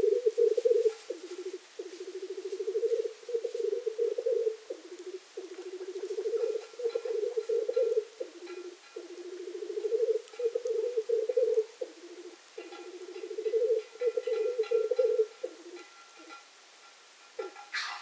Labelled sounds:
Black Grouse (Lyrurus tetrix)